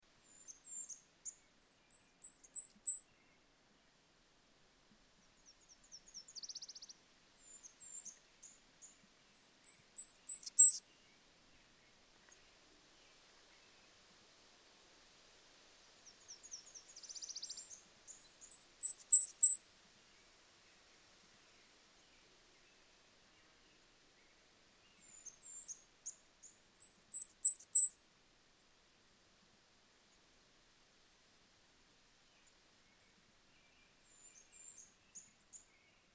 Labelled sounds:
Cape May Warbler (Setophaga tigrina)
- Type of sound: song
- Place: Stony River Road, Lake Co., Minnesota, United States
- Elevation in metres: 575
- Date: 2012-06-05 16:00
- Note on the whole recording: response to playback from a bird singing most of the way up a large Black spruce in spruce dominated forest